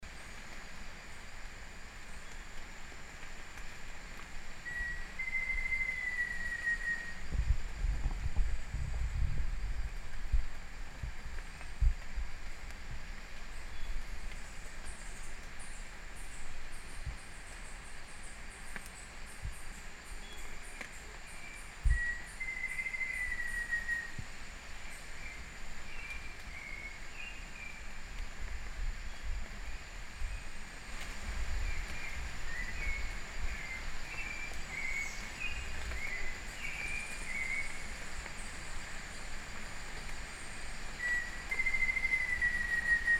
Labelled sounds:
Black-faced Antthrush (Formicarius analis)
- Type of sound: song
- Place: Explorer's Inn Tambopata, Madre de Dios, Peru
- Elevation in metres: 220
- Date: 2011-01-01 11:00
- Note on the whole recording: There were two birds singing. In the background I think it is White-necked Thrush singing. The song is slower than Hauxwell's Thrush I think